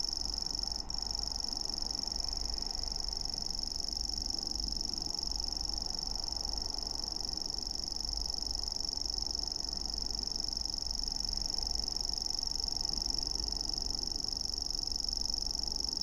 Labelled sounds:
Common Grasshopper Warbler (Locustella naevia)
- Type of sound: song